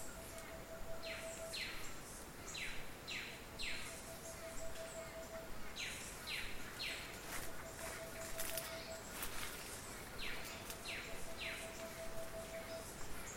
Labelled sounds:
Red-eyed Puffback (Dryoscopus senegalensis)
- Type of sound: call